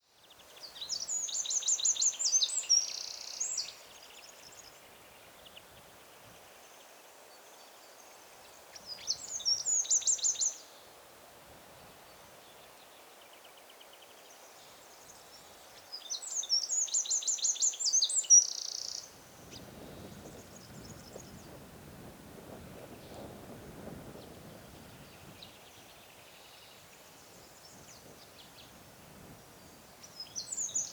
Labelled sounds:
Eurasian Wren (Troglodytes troglodytes)
- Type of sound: song
- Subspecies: kabylorum
- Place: Forêt du Remel, Menzel Jemil, Gouvernorat de Bizerte, Tunisia
- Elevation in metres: 30
- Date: 2015-05-11 18:00
- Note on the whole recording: Hig-pass filtered (1500Hz, 6dB)